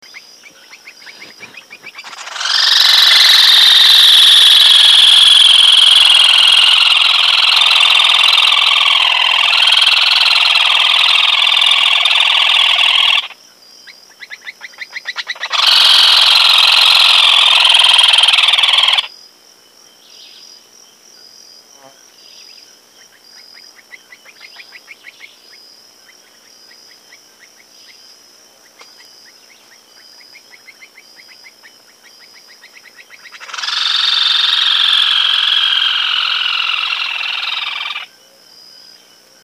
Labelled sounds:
Rufous-sided Crake (Laterallus melanophaius)
- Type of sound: song
- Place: Ponto da Jaqueira (road to Vila da Glória), Itapoá, SC, Brazil
- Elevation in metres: 8
- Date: 2009-01-04 20:10